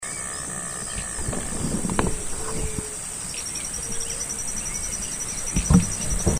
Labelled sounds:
Anhinga (Anhinga anhinga)
- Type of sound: call
- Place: Estacion Biologica Corrientes, San Cayetano (San Cosme), Corrientes, Argentina
- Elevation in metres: 60
- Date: 2011-12-14
- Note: Second individual